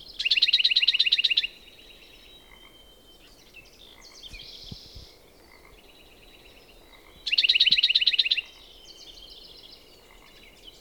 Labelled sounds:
Oak Titmouse (Baeolophus inornatus)